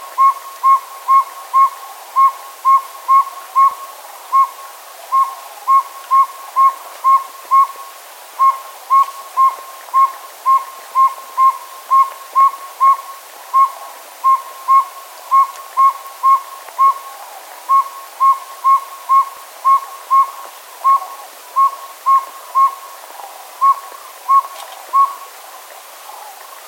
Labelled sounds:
Northern Saw-whet Owl (Aegolius acadicus)
- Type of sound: song
- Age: adult
- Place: Jericho, Grant County, Washington, United States
- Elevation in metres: 160
- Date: 2022-03-24 20:06
- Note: Bird was in a thick stand of Russian Olive trees